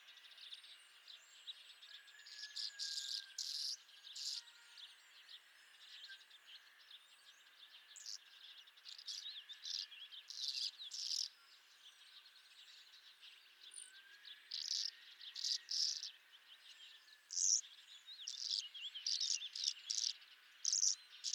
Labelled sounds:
Clay-colored Sparrow (Spizella pallida)
- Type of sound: subsong
- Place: Iztapalapa (near Ciudad de México), Ciudad de México, Mexico
- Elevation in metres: 2200
- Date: 2022-04-01 08:00